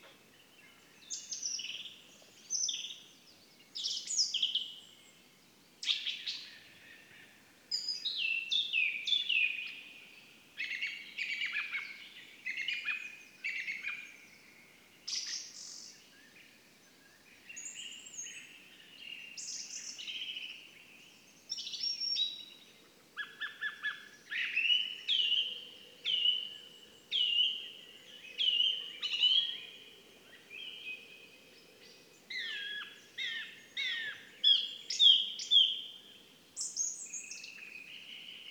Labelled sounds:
Song Thrush (Turdus philomelos)
- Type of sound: song